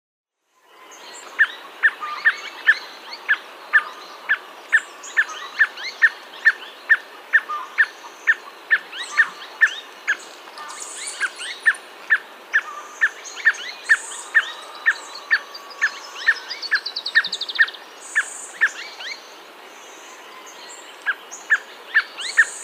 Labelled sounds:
Blackish Tapaculo (Scytalopus latrans)
- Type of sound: song
- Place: Reserva Forestal el Palmar - Casa, Corregimiento de Juntas, Ibagué, Tolima, Colombia
- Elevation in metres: 2100
- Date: 2017-06-14 12:36